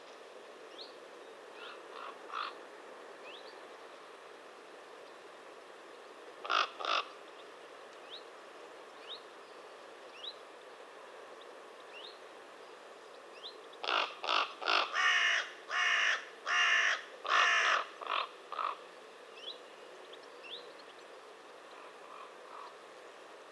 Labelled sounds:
Northern Raven (Corvus corax)
- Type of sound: flight call
- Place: Nansen Hill (Ventnor Downs), Isle of Wight, England, United Kingdom
- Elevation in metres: 170
- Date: 2022-09-27 07:45